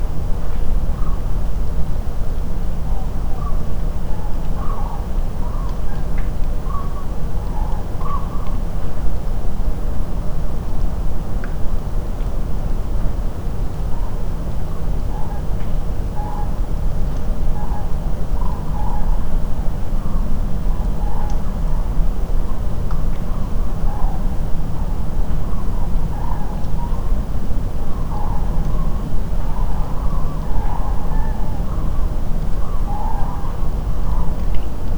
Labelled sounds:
Common Crane (Grus grus)
- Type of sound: nocturnal flight call
- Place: Arrondissement de Tulle (near Tulle), Corrèze, Nouvelle-Aquitaine, France
- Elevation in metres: 320
- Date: 2024-03-05 00:53